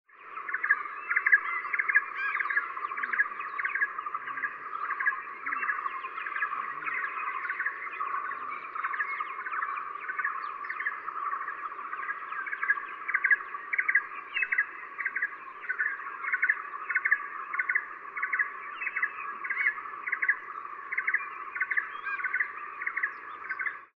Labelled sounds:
Blue-eared Barbet (Psilopogon duvaucelii)
- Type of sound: song
- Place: Nameri area along the river, Assam, India
- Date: 2018-03-29 08:00